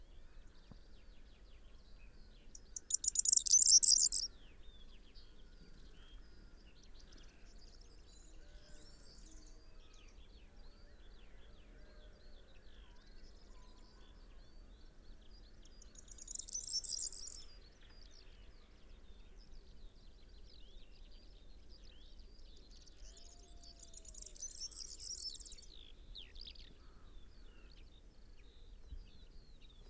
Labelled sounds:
Corn Bunting (Emberiza calandra)
- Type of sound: song
- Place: Ryedale District (near West Heslerton), North Yorkshire, England, United Kingdom
- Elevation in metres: 160
- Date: 2017-04-17 07:27
- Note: Corn bunting song ... call ... not filtered ... parabolic ... background noise